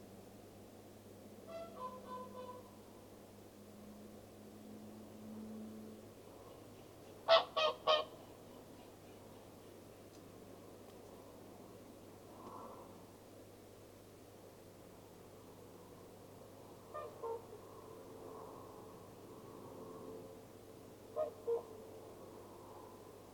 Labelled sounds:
Whooper Swan (Cygnus cygnus)
- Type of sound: nocturnal flight call
- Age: adult
- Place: Ireland, Cork, County Cork
- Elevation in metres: 160
- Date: 2020-10-10 02:30